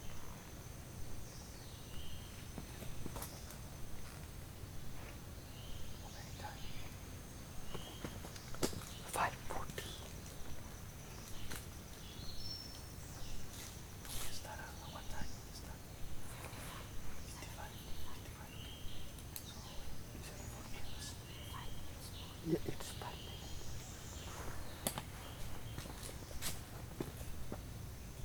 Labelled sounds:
Yellow-bellied Warbler (Abroscopus superciliaris)
- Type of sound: song